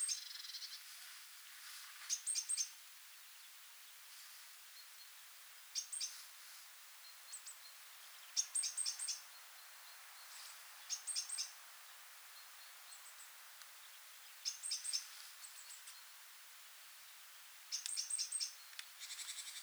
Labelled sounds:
Great Tit (Parus major)
- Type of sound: call